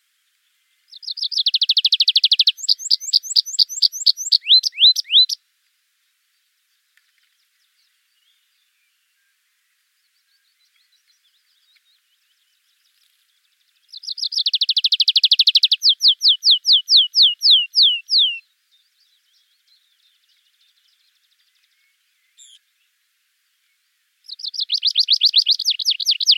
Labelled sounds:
Tree Pipit (Anthus trivialis)
- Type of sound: song